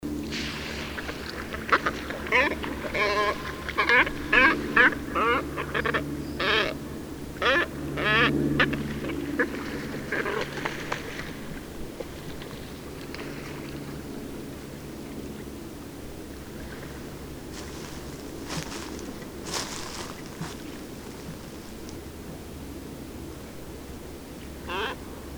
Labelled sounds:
Great Cormorant (Phalacrocorax carbo)
- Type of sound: call
- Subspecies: sinensis
- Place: Łomianki (near Kępa Kiełpińska), Warsaw West County, Masovian Voivodeship, Poland
- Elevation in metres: 70
- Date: 2013-03-05 14:30
- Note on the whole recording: 3 birds disputing for the pike fish just catch by one, birds just in breeding plumage